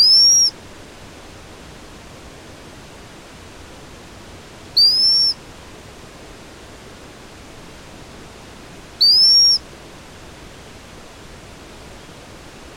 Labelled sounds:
Patagonian Tyrant (Colorhamphus parvirostris)
- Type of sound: song